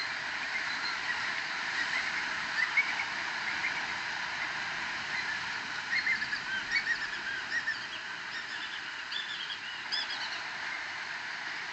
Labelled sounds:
Barolo Shearwater (Puffinus baroli)